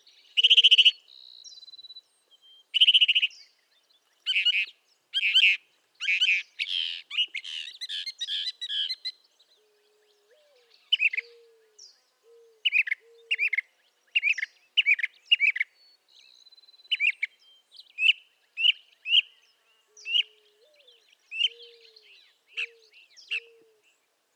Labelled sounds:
Northern Mockingbird (Mimus polyglottos)